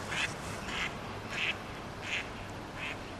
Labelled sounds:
Yellow-billed Duck (Anas undulata)
- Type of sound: alarm call
- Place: UNEP Nature Trail In Gigiri UN Complex, Nairobi, Kenya
- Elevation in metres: 1700
- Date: 2014-11-04 10:30